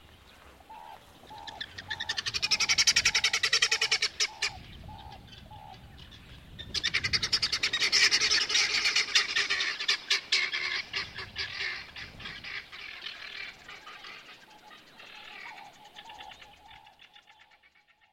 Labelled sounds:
Helmeted Guineafowl (Numida meleagris)
- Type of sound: call, flight call
- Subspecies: galeatus
- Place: Parc du W, Tillabéri Region, Niger
- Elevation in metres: 200
- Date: 2018-12-11 09:30